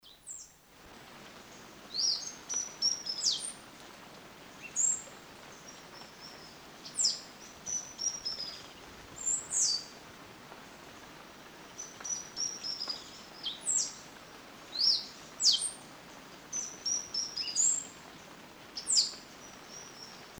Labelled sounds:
Line-cheeked Spinetail (Cranioleuca antisiensis)
- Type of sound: song
- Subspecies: antisiensis
- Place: Reserva Tundo, Sozoranga, Loja, Ecuador
- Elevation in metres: 1700
- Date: 1998-04-25
- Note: With Buarremon torquatus